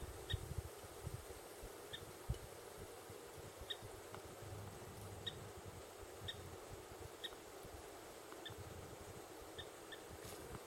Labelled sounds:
Couch's Kingbird (Tyrannus couchii)
- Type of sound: call
- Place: Sabal Palm Sanctuary, Brownsville, Cameron County, Texas, United States
- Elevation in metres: 10
- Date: 2015-01-26 16:00
- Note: Bird giving single and double "jimp" notes (tonal quality similar to the call of a Song Sparrow)